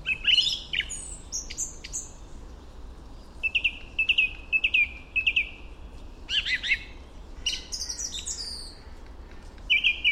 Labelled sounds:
Song Thrush (Turdus philomelos)
- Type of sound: song